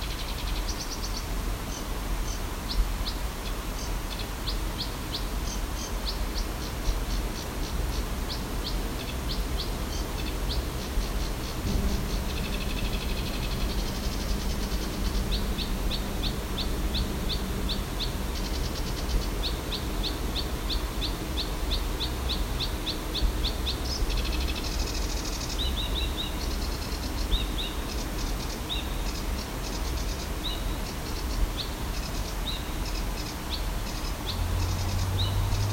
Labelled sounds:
Sedge Warbler (Acrocephalus schoenobaenus)
- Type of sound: song